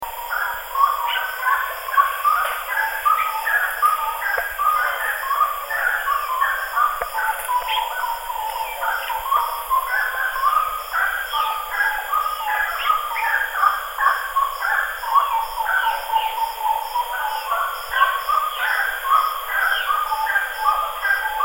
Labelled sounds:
Grey-cowled Wood Rail (Aramides cajaneus)
- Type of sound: song
- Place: Machuhuasi Lake, Alto Madre de Dios, Peru
- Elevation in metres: 550
- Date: 2011-11-07 09:50